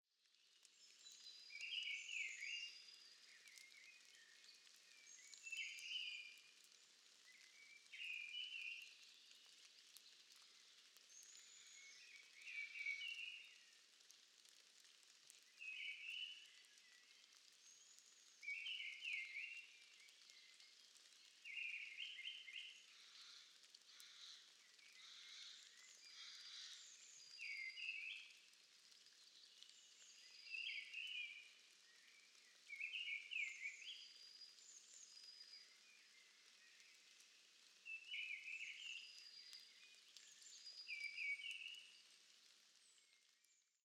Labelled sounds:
Mistle Thrush (Turdus viscivorus)
- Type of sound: song
- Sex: male
- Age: adult
- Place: Baztan, Navarra, Navarra, Spain
- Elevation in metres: 850
- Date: 2022-04-16 08:30